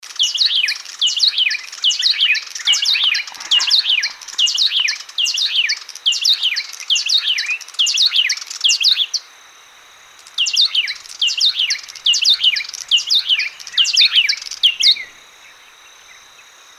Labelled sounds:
Chubb's Cisticola (Cisticola chubbi)
- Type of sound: song
- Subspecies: chubbi
- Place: Big clearing near Rondo, Kakamega Forest, Kakamega County, Kenya
- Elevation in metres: 1600
- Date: 2018-11-24 07:27